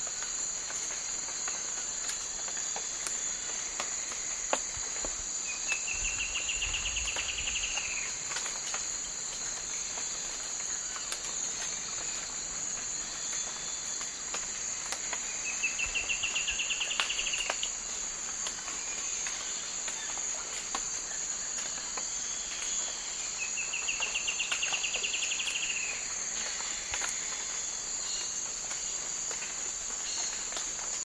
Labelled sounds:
Pygmy Antwren (Myrmotherula brachyura)
- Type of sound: song